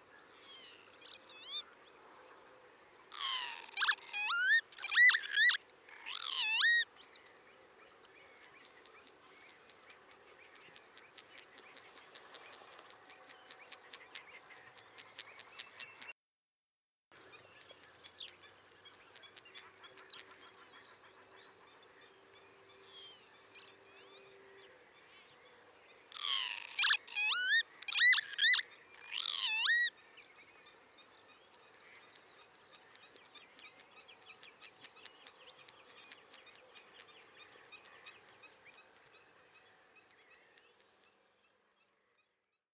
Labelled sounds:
Northern Lapwing (Vanellus vanellus)